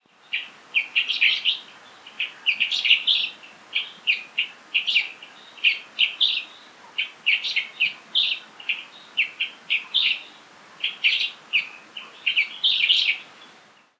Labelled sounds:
Malagasy Bulbul (Hypsipetes madagascariensis)
- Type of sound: call
- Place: Ihosy, Fianarantsoa Province, Madagascar
- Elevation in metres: 800
- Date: 2018-08-22 05:18
- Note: Birds calling in garden of Hotel le Relais de la Reine, Isalo National Park, Madagascar. Amplification Peak -3.0dB, Noise Reduction 12dB, High Pass Filter 300hz 12dB